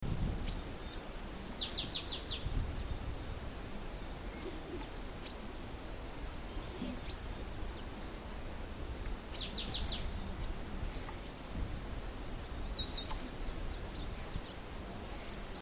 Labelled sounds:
African Pied Wagtail (Motacilla aguimp)
- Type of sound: Song
- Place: Caia, Sofala, Mozambique
- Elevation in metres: 30
- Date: 2012-04-25